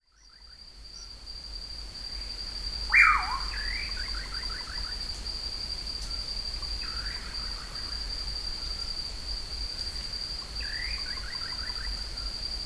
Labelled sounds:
Pauraque (Nyctidromus albicollis)
- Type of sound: song
- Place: Brasilia, Federal District, Brazil
- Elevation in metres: 950
- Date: 2023-09-24 04:00